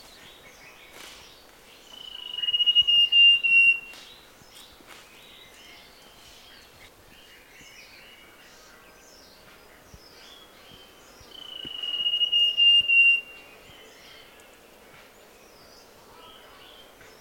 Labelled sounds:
Dark-backed Sibia (Heterophasia melanoleuca)
- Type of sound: song
- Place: Pagoda Trails, Doi Angkhang, Chiang Mai Province, Thailand
- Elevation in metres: 1700
- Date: 2014-03-02 10:15